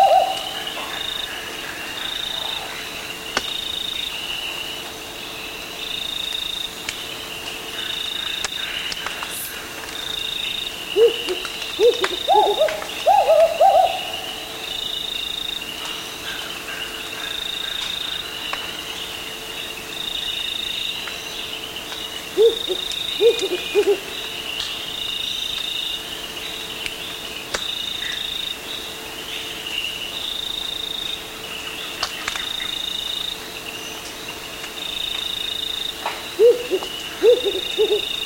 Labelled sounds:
African Wood Owl (Strix woodfordii)
- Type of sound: Song